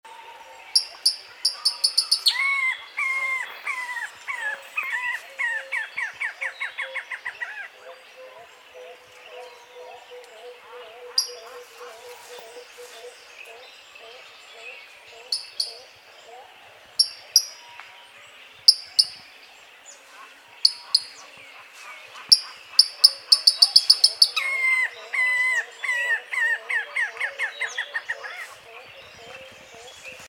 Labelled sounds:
Green Malkoha (Ceuthmochares australis)
- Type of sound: call, song
- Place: Bishangari Forest, Lake Langano, Oromia, Ethiopia
- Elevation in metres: 1600
- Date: 2015-12-24